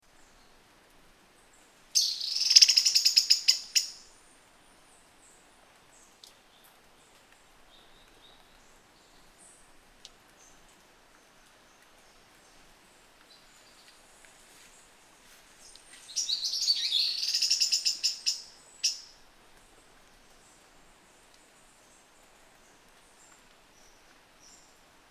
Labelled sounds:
Grey-throated Leaftosser (Sclerurus albigularis)
- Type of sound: call
- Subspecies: zamorae
- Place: Puerto Minero, Zamora-Chinchipe, Ecuador
- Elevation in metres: 1350
- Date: 2012-04-05 08:00
- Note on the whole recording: chatter calls in response to playback from a different bird than in XC108391. Later in the cut a second bird (the other member of a pair? They weren't acting like neighboring birds) can be heard giving the same chatter call, and then the target bird adds some song-like notes to the beginning of the call. While giving these calls the birds were moving on the ground through dense foothill forest